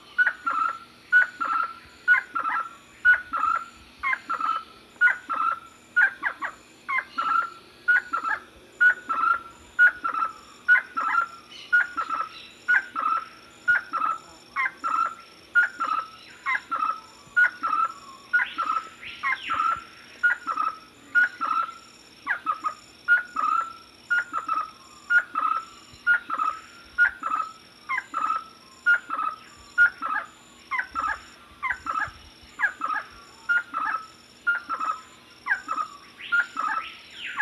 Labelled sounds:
Chestnut-headed Crake (Rufirallus castaneiceps)